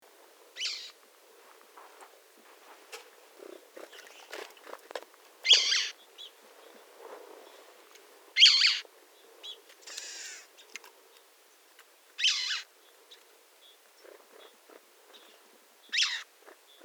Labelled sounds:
Black-capped Gnatcatcher (Polioptila nigriceps)
- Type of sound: call
- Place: Chino Canyon, Santa Cruz Co., Arizona, United States
- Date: 2009-01-01 09:00
- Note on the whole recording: natural calls from a pair of birds; most the foreground calls from a female bird